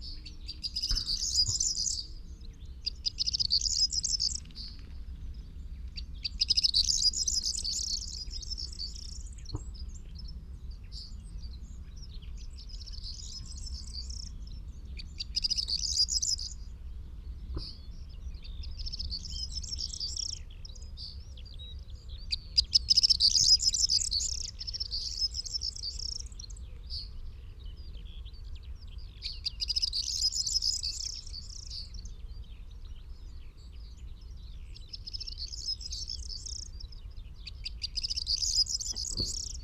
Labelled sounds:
Corn Bunting (Emberiza calandra)
- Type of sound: song